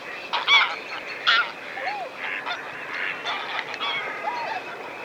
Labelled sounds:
Tundra Bean Goose (Anser serrirostris)
- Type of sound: flight call
- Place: Arrondissement de Bar-sur-Aube (near Radonvilliers), Aube, Grand Est, France
- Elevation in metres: 140
- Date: 2022-01-01 08:00